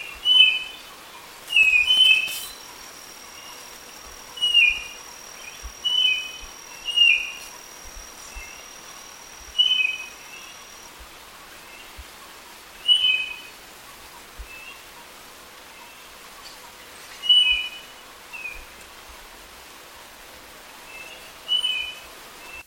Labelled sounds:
Silver-breasted Broadbill (Serilophus lunatus)
- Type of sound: call